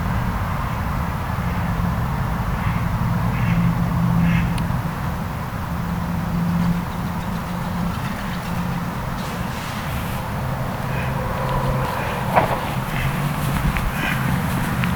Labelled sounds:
Mallard (Anas platyrhynchos)
- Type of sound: call, flight call
- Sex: female
- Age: adult
- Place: Newton, Middlesex County, Massachusetts, United States
- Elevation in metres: 10
- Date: 2021-03-30 23:00